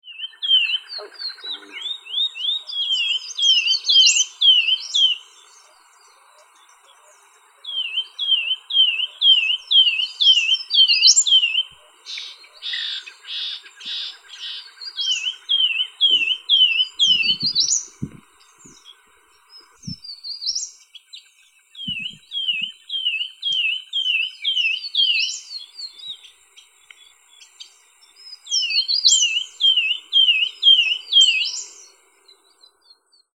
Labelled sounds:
Scrub Greenlet (Hylophilus flavipes)
- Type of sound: song
- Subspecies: viridiflavus
- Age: adult
- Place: Jaco, Puntarenas Province, Costa Rica
- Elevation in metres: 30
- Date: 2023-05-26 07:00